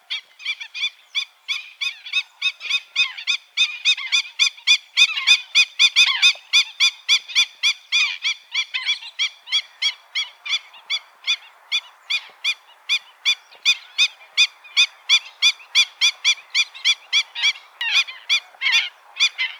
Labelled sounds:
Black-winged Stilt (Himantopus himantopus)
- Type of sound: alarm call, call, flight call
- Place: Lansargues, Hérault, Occitanie, France
- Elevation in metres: 0
- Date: 2017-06-11 06:30